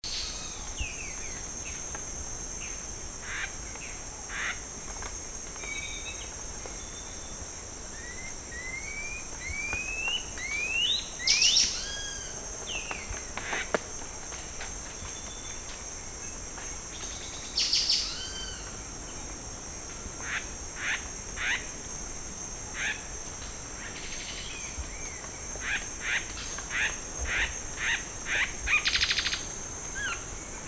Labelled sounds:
Cinereous Antshrike (Thamnomanes caesius)
- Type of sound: call, song
- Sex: male
- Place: Machadinho d'Oeste, Rondônia, Brazil
- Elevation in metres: 90
- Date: 2014-02-09 08:00